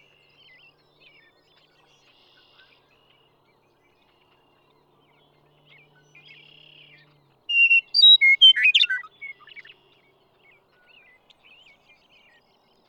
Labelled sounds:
Western Meadowlark (Sturnella neglecta)
- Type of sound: song